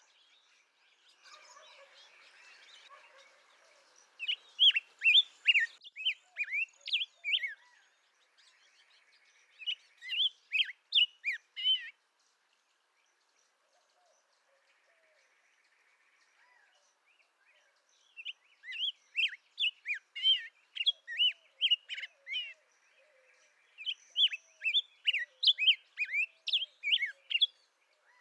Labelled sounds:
Black-headed Grosbeak (Pheucticus melanocephalus)
- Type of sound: song